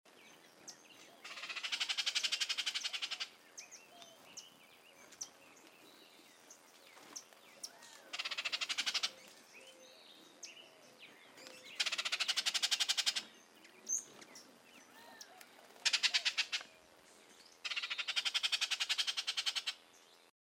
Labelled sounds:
Bullock's Oriole (Icterus bullockii)
- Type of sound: rattles
- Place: Portal, Arizona, United States
- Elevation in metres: 1400
- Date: 2011-06-04 07:06